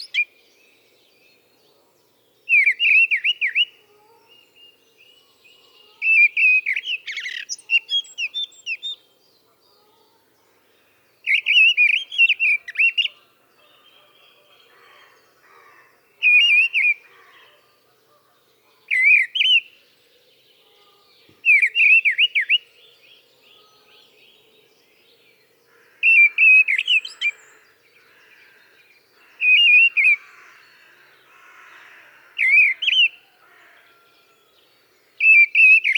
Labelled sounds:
Mistle Thrush (Turdus viscivorus)
- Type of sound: song